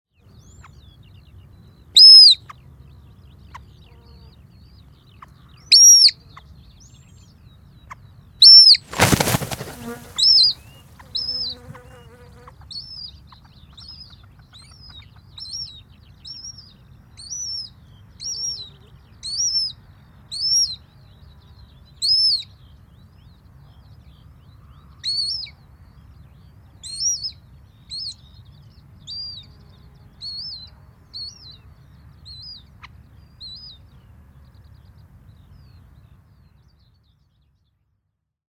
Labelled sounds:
Montagu's Harrier (Circus pygargus)
- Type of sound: Advertising call, begging call, call
- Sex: female, male
- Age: adult
- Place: Powiat łowicki, województwo łódzkie, Poland
- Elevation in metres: 80
- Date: 2021-06-22 06:00
- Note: Female starting from nest to the male flying with the food. Beginning with advertising call/informing cal of male flying with food 0:00.584 and after begging call of female and taking of from the nest and calls of female and male transferring the food. Recording made by the way of species protecting program